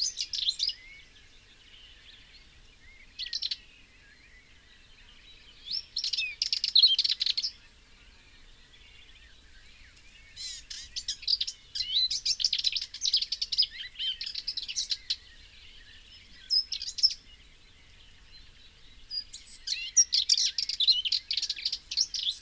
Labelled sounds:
Eastern Subalpine Warbler (Curruca cantillans)